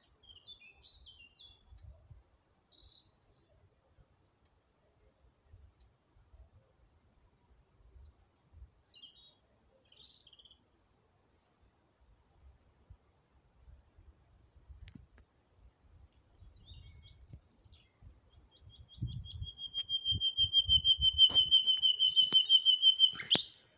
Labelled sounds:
Common Nightingale (Luscinia megarhynchos)
- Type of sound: song